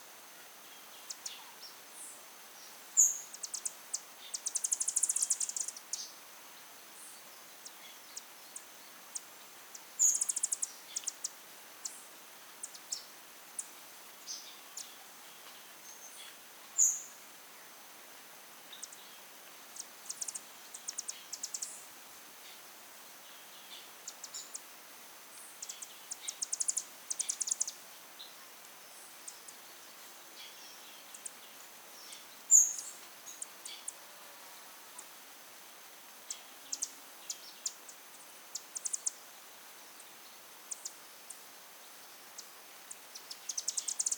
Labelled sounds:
Rufous-throated Tanager (Ixothraupis rufigula)
- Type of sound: call